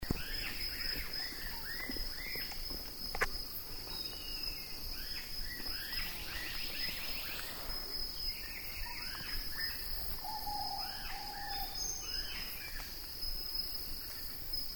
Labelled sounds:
Banggai Crow (Corvus unicolor)
- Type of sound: call
- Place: Kokolomboi site 1 above village, Indonesia
- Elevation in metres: 650
- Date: 2011-06-28 06:15
- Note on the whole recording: small group not far from village